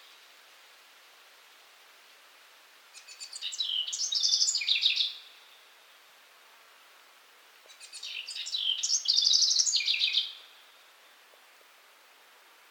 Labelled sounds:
House Wren (Troglodytes aedon)
- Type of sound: song